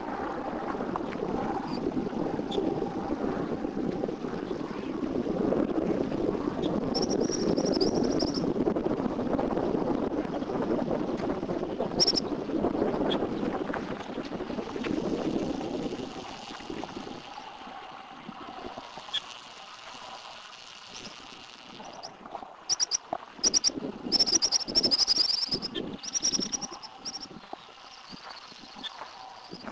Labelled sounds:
Tropical Kingbird (Tyrannus melancholicus)
- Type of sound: song